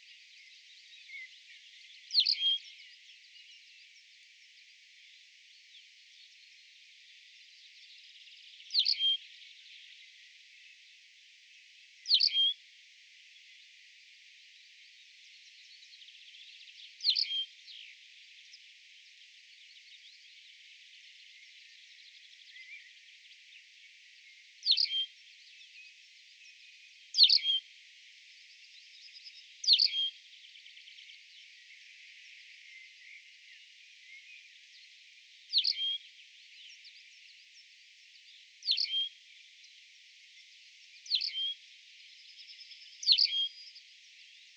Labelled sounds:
Tawny Pipit (Anthus campestris)
- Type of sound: song